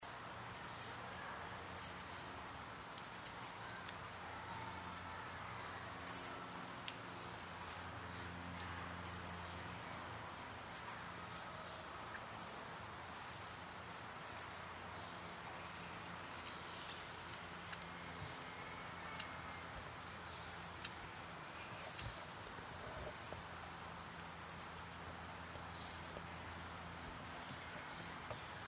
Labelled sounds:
Northern Cardinal (Cardinalis cardinalis)
- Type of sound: call
- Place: The Ramble (near New York), New York County, New York, United States
- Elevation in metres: 30
- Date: 2019-08-01 16:00
- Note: small flock, adults and juveniles foraging between trees